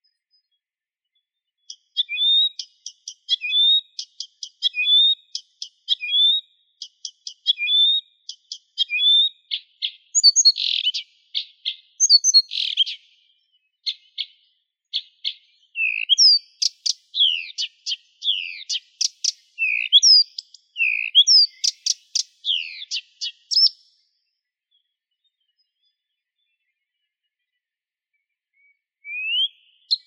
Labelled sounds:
Blyth's Reed Warbler (Acrocephalus dumetorum)
- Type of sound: song